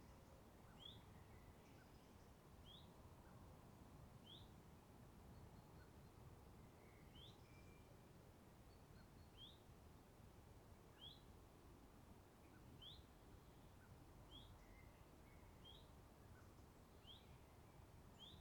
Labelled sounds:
Common Chiffchaff (Phylloscopus collybita)